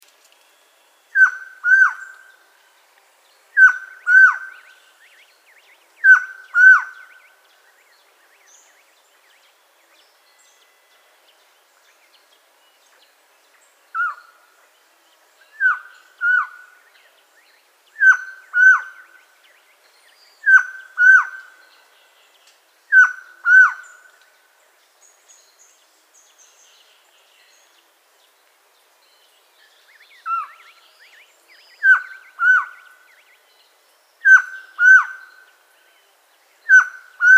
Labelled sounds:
Crested Quetzal (Pharomachrus antisianus)
- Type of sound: song
- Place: Abra Maruncunca, Puno, Peru
- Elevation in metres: 2050
- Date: 2009-11-08 16:50